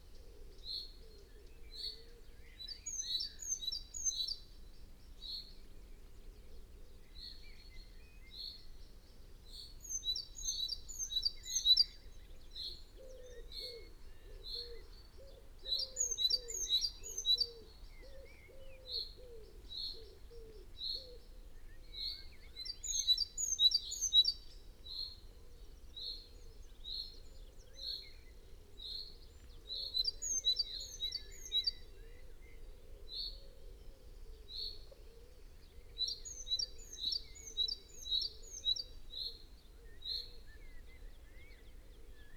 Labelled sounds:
Great Tit (Parus major)
- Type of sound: song
- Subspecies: newtoni
- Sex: male
- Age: adult
- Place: Ryedale District (near West Lutton), North Yorkshire, England, United Kingdom
- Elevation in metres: 100
- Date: 2022-05-20 07:44
- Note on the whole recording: Great tit song ... not edited ... background noise